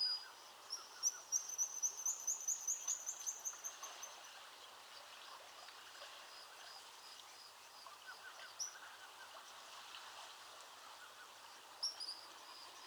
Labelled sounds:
Black Guillemot (Cepphus grylle)